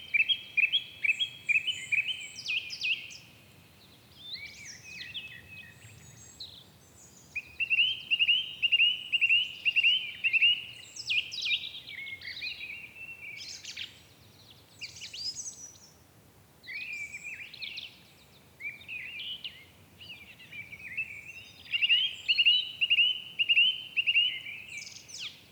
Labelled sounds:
Song Thrush (Turdus philomelos)
- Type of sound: song